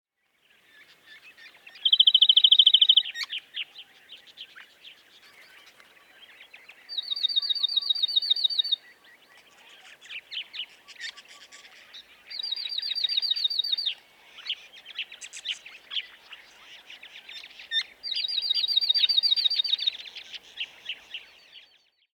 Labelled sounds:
Crimson Chat (Epthianura tricolor)
- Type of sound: song
- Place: White Cliffs, Central Darling Shire Council, New South Wales, Australia
- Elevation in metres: 160
- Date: 2020-08-25 07:30